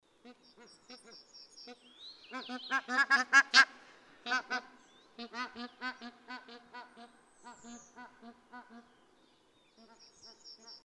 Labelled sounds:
Bar-headed Goose (Anser indicus)
- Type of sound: call in flight
- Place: Ider Gol, Mongolia
- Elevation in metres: 2230
- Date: 2013-05-25 06:31